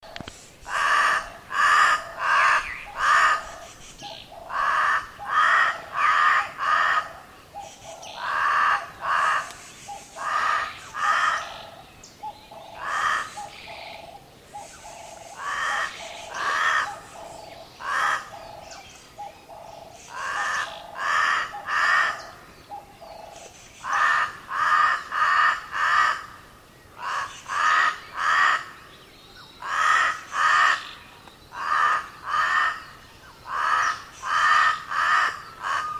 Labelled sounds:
Cape Crow (Corvus capensis)
- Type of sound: call
- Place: Ol Pajeta Conservancy, Laikipia, Kenya
- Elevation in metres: 1800
- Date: 2015-05-02 09:00
- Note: Same individual is in previous recording